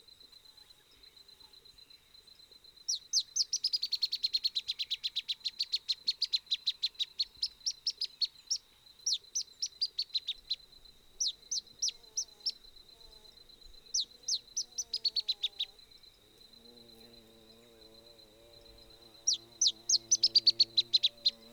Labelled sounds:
Southern Yellowthroat (Geothlypis velata)
- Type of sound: subsong
- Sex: female
- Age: adult
- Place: Poções, State of Bahia, Brazil
- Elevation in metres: 950
- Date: 2023-03-03 6:00